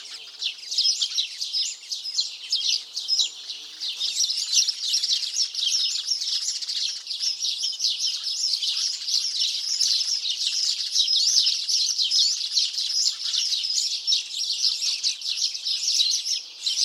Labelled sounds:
Spanish Sparrow (Passer hispaniolensis)